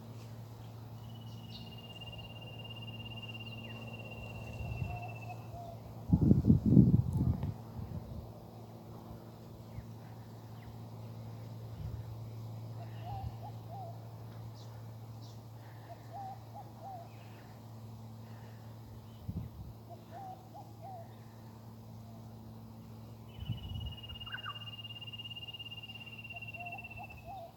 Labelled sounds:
Little Bronze Cuckoo (Chrysococcyx minutillus)
- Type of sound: song
- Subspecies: minutillus
- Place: Nightcliff, Darwin Municipality, Northern Territory, Australia
- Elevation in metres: 10
- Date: 2021-10-24 14:59